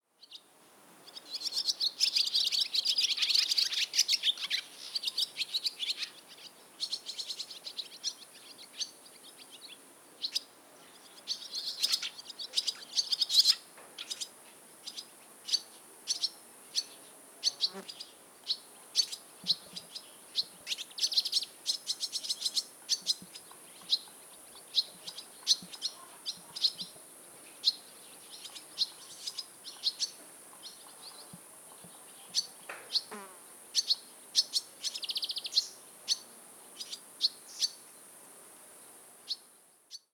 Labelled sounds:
Barn Swallow (Hirundo rustica)
- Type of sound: flight call
- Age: adult, juvenile
- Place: Gmina Narewka (near Siemianówka), Powiat hajnowski, Podlaskie, Poland
- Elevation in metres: 150
- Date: 2021-07-18 19:44